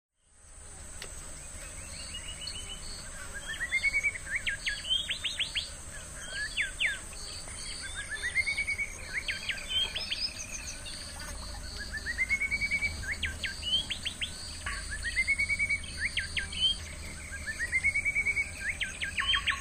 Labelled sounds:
Grey-capped Warbler (Eminia lepida)
- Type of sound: song
- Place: Murchison falls National Park, Uganda
- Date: 2022-06-17 09:30